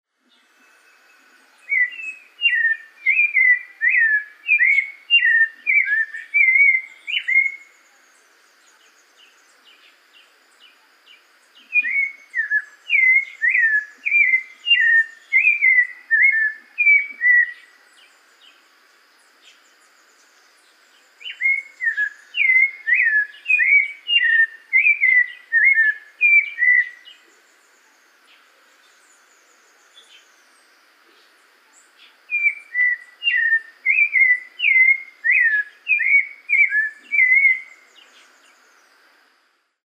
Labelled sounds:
Ecuadorian Thrush (Turdus maculirostris)
- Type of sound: song
- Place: Mindo, Pichincha, Ecuador
- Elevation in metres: 1200
- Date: 2013-12-05 07:07